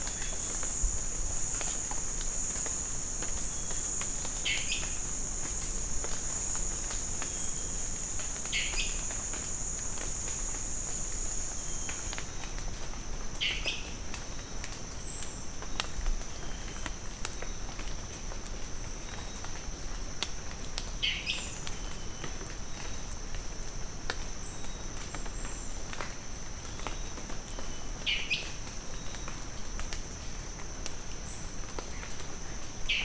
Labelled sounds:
Dwarf Tyrant-Manakin (Tyranneutes stolzmanni)
- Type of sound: song